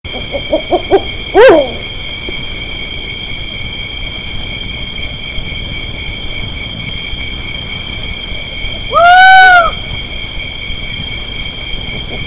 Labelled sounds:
Black-banded Owl (Strix huhula)
- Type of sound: call
- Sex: male
- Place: Nerópolis, Nerópolis, Goiás, Brazil
- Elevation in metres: 800
- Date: 2022-02-06 07:00